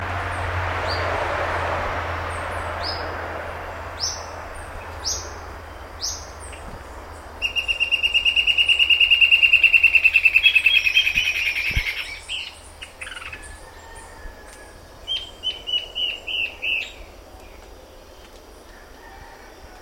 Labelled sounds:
White-browed Antbird (Myrmoborus leucophrys)
- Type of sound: song?
- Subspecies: leucophrys
- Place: am Ecuador El Padmi / Zamora Chinchipe
- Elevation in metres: 800
- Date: 2011-06-08 06:30